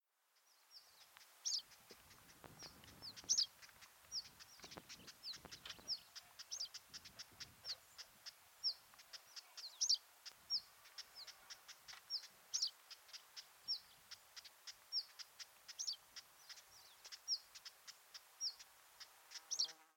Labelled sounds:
Pallas's Reed Bunting (Emberiza pallasi)
- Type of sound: call
- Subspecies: pallasi
- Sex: female, male
- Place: Bat-Ulzii, Övörkhangai, Mongolia
- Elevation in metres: 2500
- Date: 2019-07-19 17:00
- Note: 'Tsee' calls from agitated pair gathering food with nest nearby. Also chacking calls of Siberian Stonechat in background. High pass filter applied at 1kHz/12db to reduce wind hum